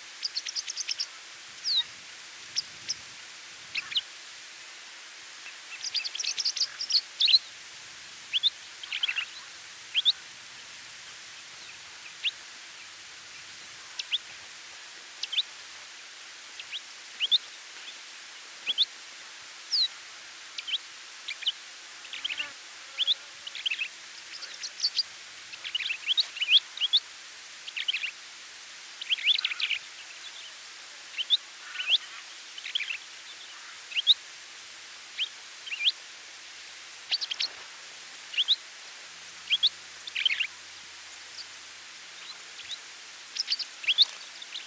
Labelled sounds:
Tawny-headed Swallow (Alopochelidon fucata)
- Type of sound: call,song
- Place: Parque Nacional das Emas, Mineiros, Goiás, Brazil
- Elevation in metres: 830
- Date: 2007-07-04 9:15
- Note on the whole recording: DCB 580-9A, flight and perched, flock with five individuals